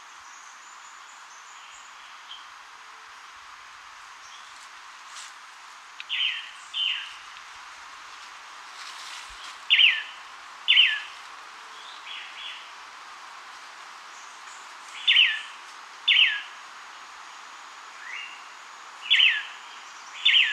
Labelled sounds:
Yungas Manakin (Chiroxiphia boliviana)
- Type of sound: call